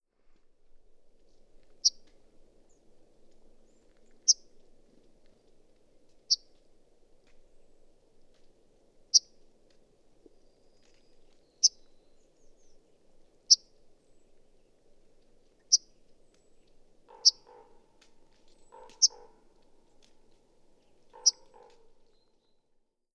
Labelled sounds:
Yellowhammer (Emberiza citrinella)
- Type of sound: call
- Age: adult
- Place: Korvbo, Falun Municipality, Dalarnas län, Sweden
- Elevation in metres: 140
- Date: 2023-05-14 10:00
- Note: SNR 61dB (ISO/ITU) Bird calling hidden in a bush